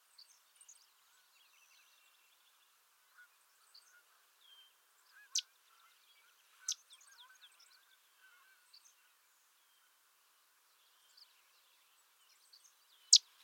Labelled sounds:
Sedge Wren (Cistothorus stellaris)